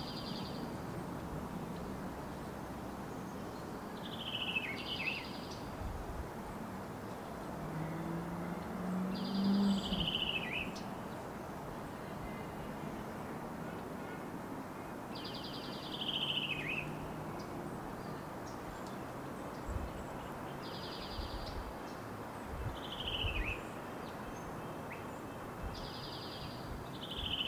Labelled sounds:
Purple Finch (Haemorhous purpureus)
- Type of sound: song
- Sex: female
- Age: juvenile
- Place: Vancouver Island (near Oliver Woods Centre Pond), Nanaimo, British Columbia, Canada
- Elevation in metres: 130
- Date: 2019-07-20 14:00
- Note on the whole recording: The Purple Finch song is intermixed with Towhee and other calls. The first few Purple Finch songs are at 0:03, 0:09, 0:15, 0:22, ... The bird was moving through the mid-story of some mixed conifer/deciduous along the edge of the pond. It was singing a 2 second song/call about once every 4 to 5 seconds. I compared the song with a number of xeon-canto Purple Finch recordings in the Victoria area (XC160261, XC160004, XC97639, XC160212, XC160217) and it does appear to be the song of a Purple Finch. The eBird checklist includes some images showing what looks like a female or juvenile Purple Finch. Do female or hatch-year birds sing?